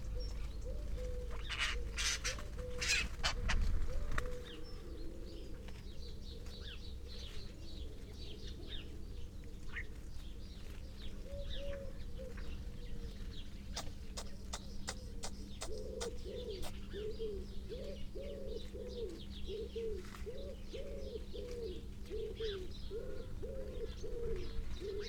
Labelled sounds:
Common Starling (Sturnus vulgaris)